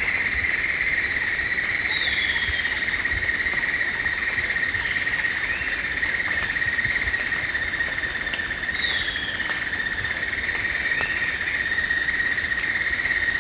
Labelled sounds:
Plain-brown Woodcreeper (Dendrocincla fuliginosa)
- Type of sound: song